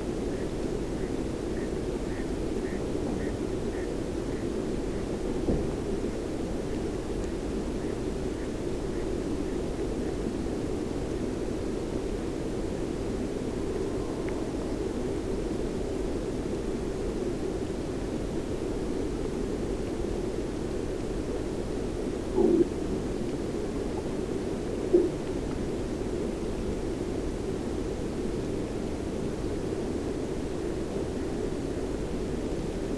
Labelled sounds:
Ural Owl (Strix uralensis)